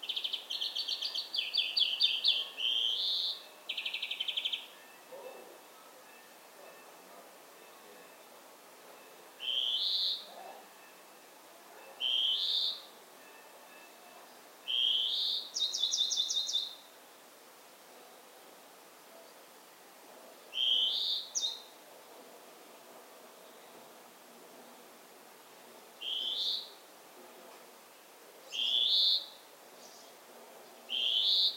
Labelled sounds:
European Greenfinch (Chloris chloris)
- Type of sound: song